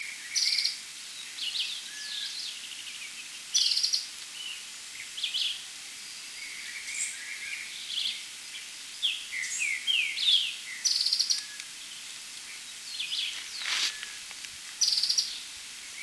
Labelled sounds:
Common Tody-Flycatcher (Todirostrum cinereum)
- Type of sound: song
- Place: Água Doce, Santa Catarina, Brazil
- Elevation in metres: 1200
- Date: 2011-01-12 08:30